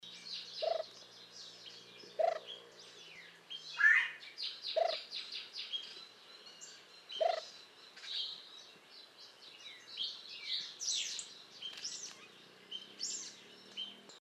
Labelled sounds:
Russet-crowned Motmot (Momotus mexicanus)
- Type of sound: call
- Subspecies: vanrossemi
- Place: Arroyo Uvalama, Álamos, Sonora, Mexico
- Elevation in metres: 400
- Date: 2018-07-19 05:34
- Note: variation on typical call; individual no 1 recorded on this date, 2nd recording (first is XC446495)